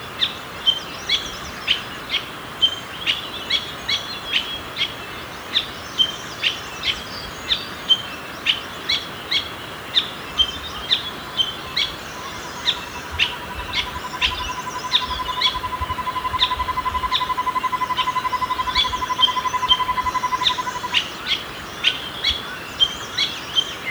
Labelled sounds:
Black Bulbul (Hypsipetes leucocephalus)